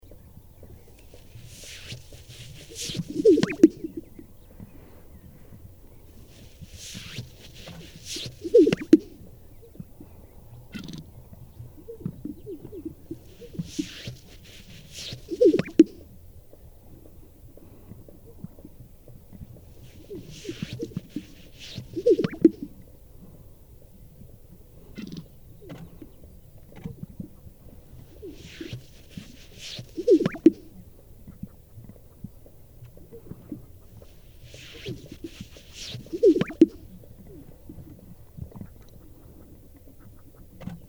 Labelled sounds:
Sage Grouse (Centrocercus urophasianus)
- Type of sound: lekking
- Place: Coalmont, Jackson Co., Colorado, United States
- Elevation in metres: 2400
- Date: 2011-05-02 05:10
- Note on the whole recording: Lekking sounds from a single bird at the outskirts of a lek of 35+ males. What BNA describes as the 'snoring' call audible at 11s and a few other times in this cut